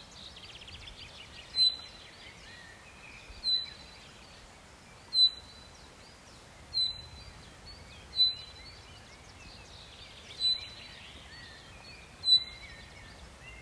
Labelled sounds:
Common Chaffinch (Fringilla coelebs)
- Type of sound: call